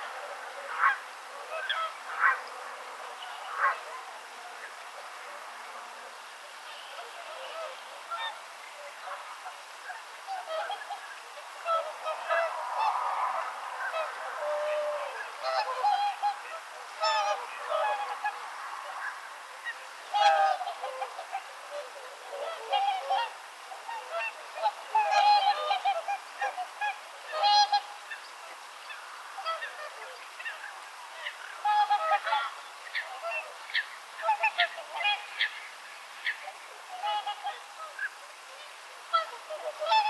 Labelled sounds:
Whooper Swan (Cygnus cygnus)